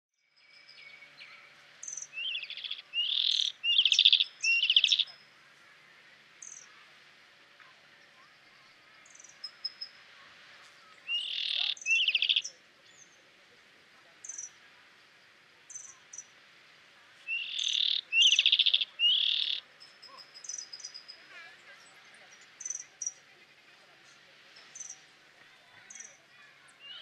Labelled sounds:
Littoral Rock Thrush (Monticola imerina)
- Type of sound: song
- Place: Anakao, Toliara, Madagascar
- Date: 2012-10-18 11:00